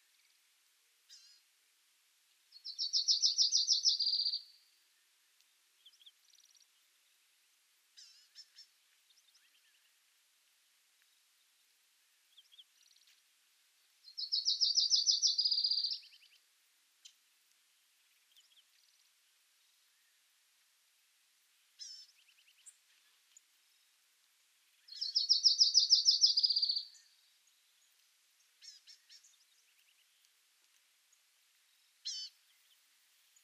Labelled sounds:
Lucy's Warbler (Leiothlypis luciae)
- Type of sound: song